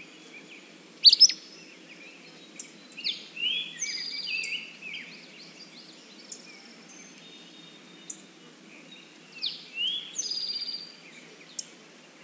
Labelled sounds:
Acadian Flycatcher (Empidonax virescens)
- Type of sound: song